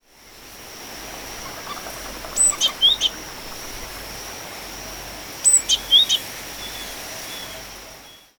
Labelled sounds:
Great Tit (Parus major)
- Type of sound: call
- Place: Marjal dels Moros (Sagunt), Valencia, Comunidad Valenciana, Spain
- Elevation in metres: 0
- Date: 2020-06-17 21:14